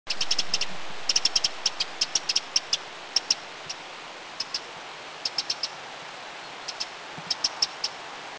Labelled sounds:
Eurasian Wren (Troglodytes troglodytes)
- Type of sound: call
- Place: Viersel, Antwerp, Flanders, Belgium
- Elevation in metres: 10
- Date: 2010-05-15 08:00